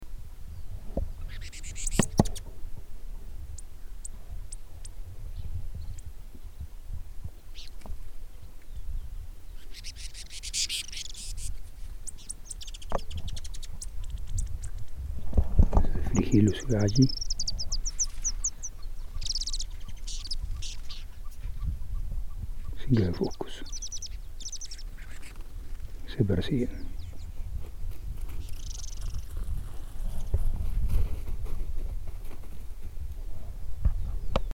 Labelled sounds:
Buff-winged Cinclodes (Cinclodes fuscus)
- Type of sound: remiges sound
- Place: Reserva 25 de Mayo (El Calafate), Santa Cruz, Argentina
- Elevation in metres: 800
- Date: 2016-12-10 00:00